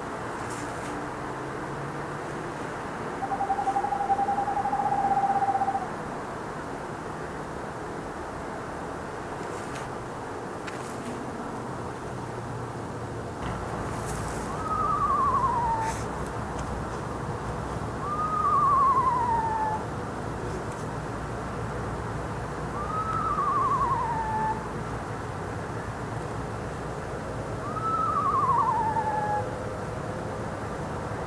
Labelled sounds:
Eastern Screech Owl (Megascops asio)
- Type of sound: call